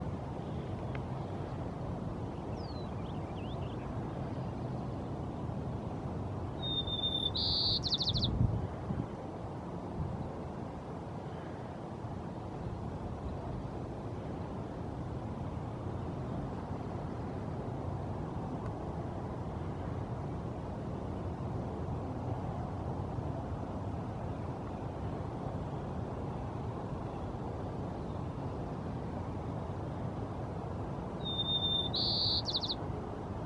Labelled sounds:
White-crowned Sparrow (Zonotrichia leucophrys)
- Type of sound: song
- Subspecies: nuttalli
- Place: San Francisco Peninsula (near Pacifica), San Mateo County, California, United States
- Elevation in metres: 200
- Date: 2020-05-01 09:00